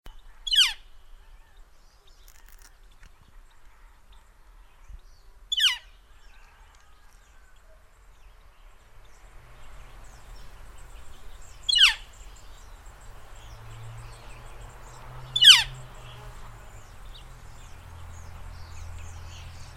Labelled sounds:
Northern Flicker (Colaptes auratus)
- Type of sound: call
- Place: Pedder Bay, Metchosin, Vancouver Island, BC, Canada
- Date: 2012-07-25 08:41